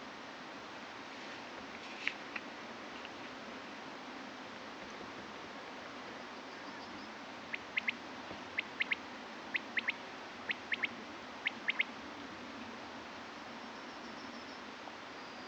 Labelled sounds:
Common Quail (Coturnix coturnix)
- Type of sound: song